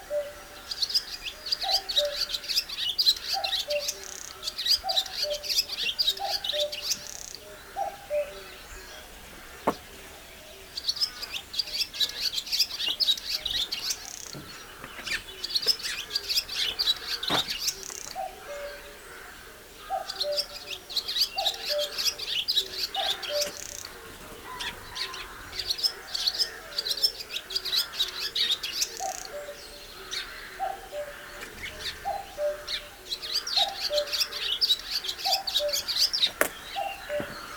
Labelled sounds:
Barn Swallow (Hirundo rustica)
- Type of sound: song